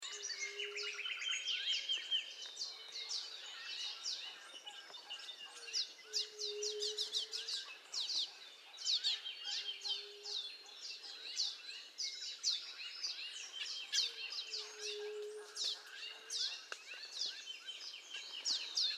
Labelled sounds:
Black-headed Siskin (Spinus notatus)
- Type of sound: call
- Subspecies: forreri
- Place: Reserva Ecológica Sierra de San Juan--La Noria, Nayarit, Mexico
- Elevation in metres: 1400
- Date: 2019-04-24 07:04
- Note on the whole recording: calls from a flock of about 15 birds; calls louder 0:52 to 1:35; may be same flock as XC500473